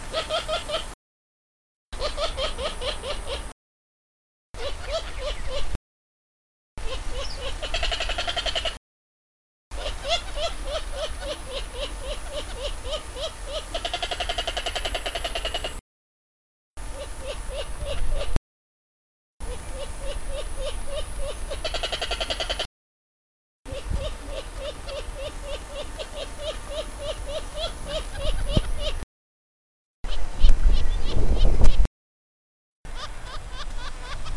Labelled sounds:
Wattled Jacana (Jacana jacana)
- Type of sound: call
- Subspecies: hypomelaena
- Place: Chepo, Panamá, Panama
- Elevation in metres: 20
- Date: 2015-07-17 12:30